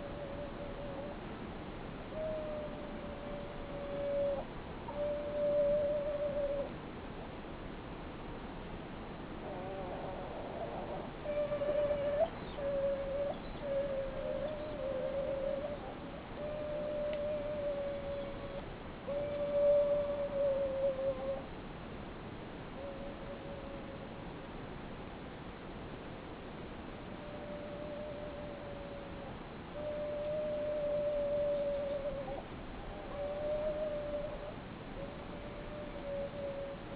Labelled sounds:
Magenta Petrel (Pterodroma magentae)